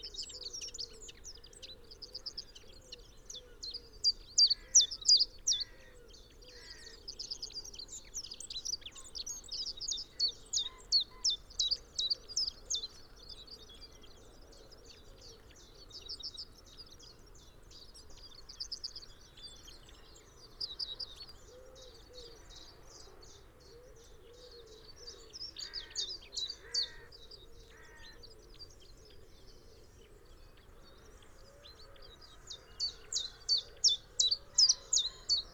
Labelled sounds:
Common Chiffchaff (Phylloscopus collybita)
- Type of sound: song